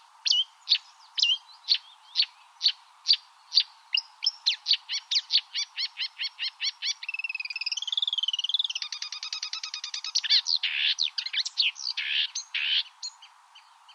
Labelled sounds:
Marsh Warbler (Acrocephalus palustris)
- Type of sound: song